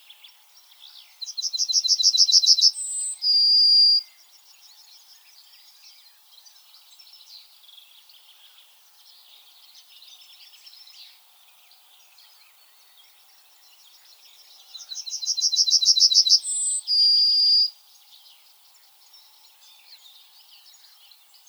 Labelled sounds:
Yellowhammer (Emberiza citrinella)
- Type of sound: song